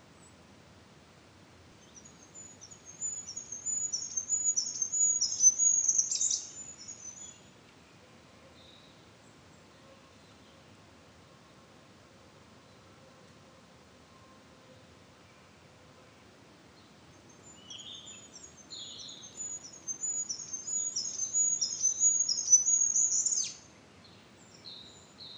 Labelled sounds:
Goldcrest (Regulus regulus)
- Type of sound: song